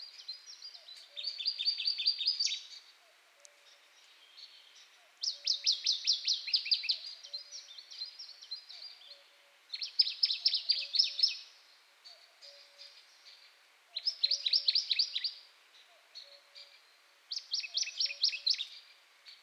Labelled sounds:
Dusky Warbler (Phylloscopus fuscatus)
- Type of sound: song